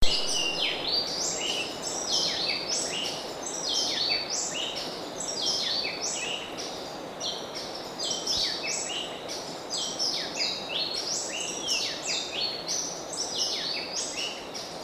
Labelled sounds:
Giant Sunbird (Dreptes thomensis)
- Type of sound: song
- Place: Monte Carmo, Sao Tome
- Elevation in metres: 130
- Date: 2016-08-08 18:00